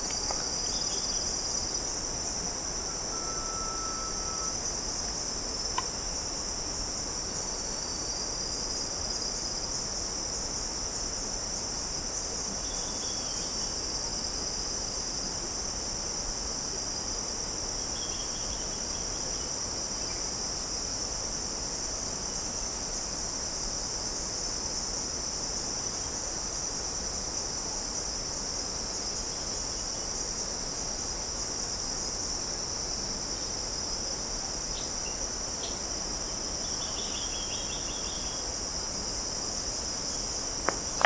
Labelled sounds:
Rail-babbler (Eupetes macrocerus)
- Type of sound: song
- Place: Paya Maga, Sarawak, Borneo, Malaysia
- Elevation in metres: 870
- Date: 2018-05-04 15:30